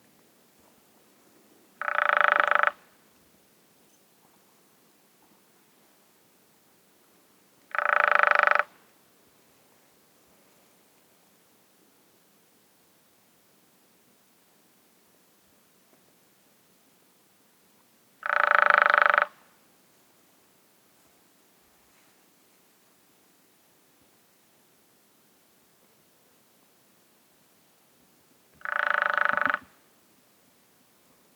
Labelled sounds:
Hairy Woodpecker (Leuconotopicus villosus)
- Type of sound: drumming
- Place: Cameron Lake Road, Timentwa Creek, Okanogan County, Washington, United States
- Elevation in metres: 750
- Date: 2020-03-21 14:30